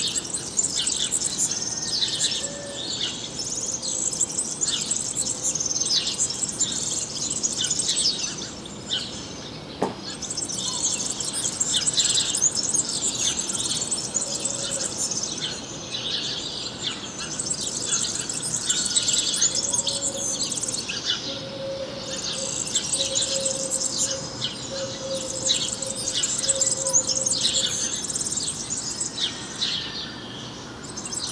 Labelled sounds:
European Serin (Serinus serinus)
- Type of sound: song